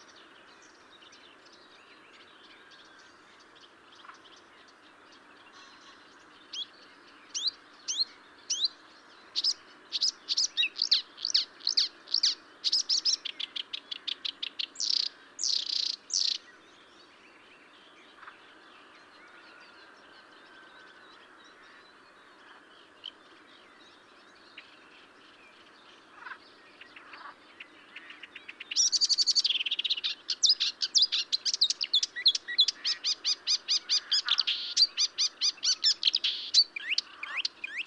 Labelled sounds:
Marsh Warbler (Acrocephalus palustris)
- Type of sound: song